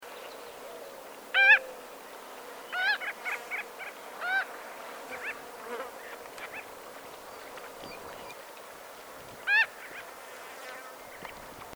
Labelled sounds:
Marbled Godwit (Limosa fedoa)
- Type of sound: flight call
- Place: Thermal, Imperial County, California, United States
- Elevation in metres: -60
- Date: 2015-05-14 17:10